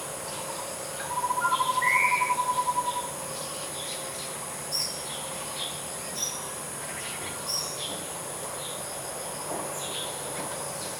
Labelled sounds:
Taiwan Scimitar Babbler (Pomatorhinus musicus)
- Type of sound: duet
- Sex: female, male
- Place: Taiwan, Nantou County, Taiwan Province
- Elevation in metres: 260
- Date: 2018-08-14 08:39